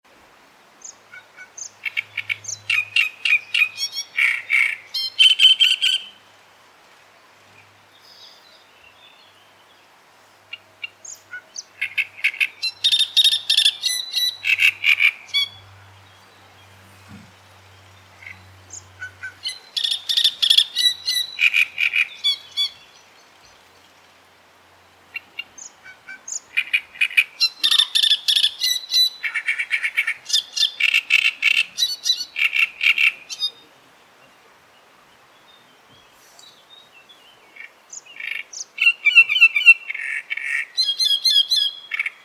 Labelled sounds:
Great Reed Warbler (Acrocephalus arundinaceus)
- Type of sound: song
- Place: Wintringen, Kanton Remich, Grevenmacher, Luxembourg
- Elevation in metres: 150
- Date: 2018-04-30 14:00